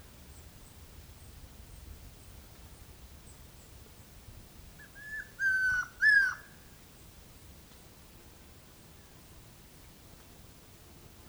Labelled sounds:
Chestnut-crowned Antpitta (Grallaria ruficapilla)
- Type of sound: song